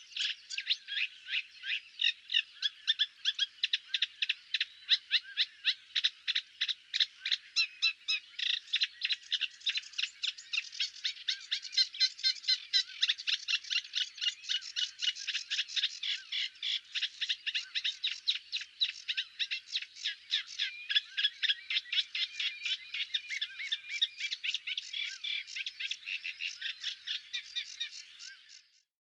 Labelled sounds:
Eurasian Reed Warbler (Acrocephalus scirpaceus)